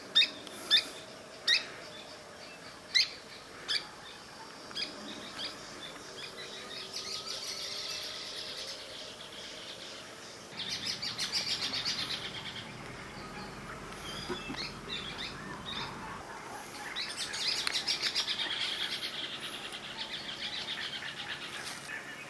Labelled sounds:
Rusty-backed Spinetail (Cranioleuca vulpina)
- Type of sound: call, duet, song
- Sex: female, male
- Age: adult
- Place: Condomínio Mansões do Araguaia - Nova Crixás, Goiás, Brazil
- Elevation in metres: 240
- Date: 2023-10-12 18:21
- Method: in the hand